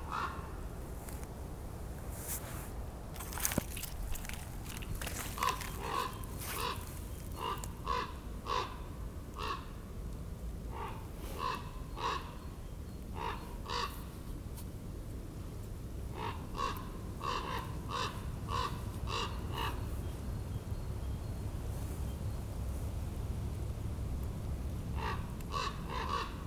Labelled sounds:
Northern Raven (Corvus corax)